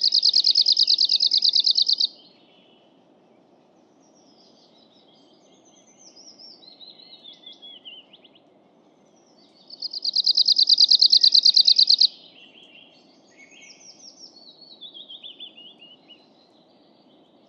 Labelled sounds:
Arctic Warbler (Phylloscopus borealis)
- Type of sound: song